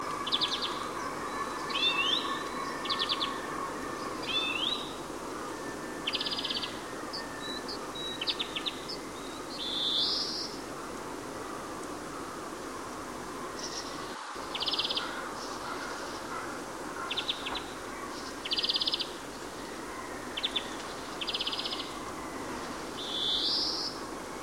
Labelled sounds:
European Greenfinch (Chloris chloris)
- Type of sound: call
- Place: Straumsbukta SNI, Norway
- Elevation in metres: 25
- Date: 2012-03-14 06:00